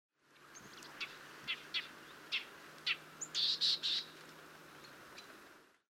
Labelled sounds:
White-backed Black Tit (Melaniparus leuconotus)
- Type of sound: call
- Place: Dinsho Headquarters, Ethiopia
- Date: 2015-12-09 16:00